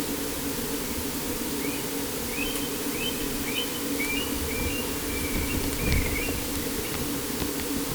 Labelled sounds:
Eurasian Stone-curlew (Burhinus oedicnemus)
- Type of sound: nocturnal flight call
- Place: Cuenca Alta del Manzanares (near Soto del Real), Madrid, Comunidad de Madrid, Spain
- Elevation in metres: 950
- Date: 2021-12-29 02:00
- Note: Grabación realizada durantela noche en una sesión de Nocmig. Grabadora utilizada: Zoom H4n. Editado con Audacity: No se alteró el audio de forma significativa